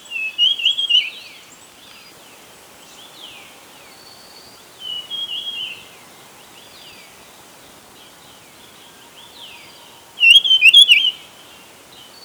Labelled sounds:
Dusky Fulvetta (Schoeniparus brunneus)
- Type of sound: song